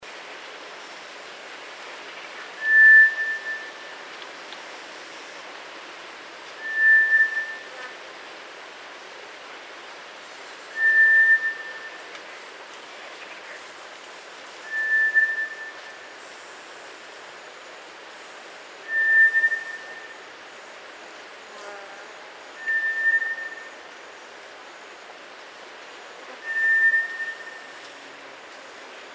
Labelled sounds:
Cinereous Tinamou (Crypturellus cinereus)
- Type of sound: song
- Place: Cristalino Jungle Lodge, MT, Brazil
- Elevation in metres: 260
- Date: 2003-11-29 10:18
- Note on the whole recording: secondary growth with tall cecropias